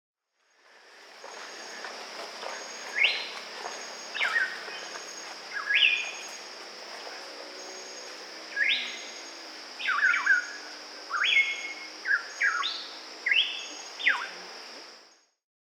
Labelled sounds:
Raja Ampat Pitohui (Pitohui cerviniventris)
- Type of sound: song
- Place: Kota Waisai, Kabupaten Raja Ampat, Papua Barat, Indonesia
- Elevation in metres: 30
- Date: 2019-08-27 08:00